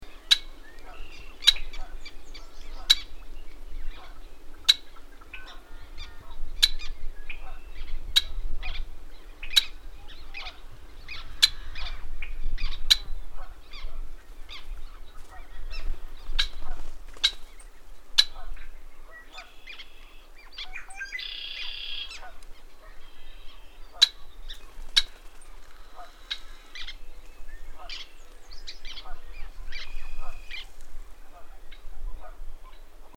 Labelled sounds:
Red-winged Blackbird (Agelaius phoeniceus)
- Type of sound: call
- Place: 3 km south of Fishing Lake, SK, Canada
- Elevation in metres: 3
- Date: 2013-06-04 19:01
- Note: male Recorded on a Marantz PMD661 recorder using a Sennheiser ME66 microphone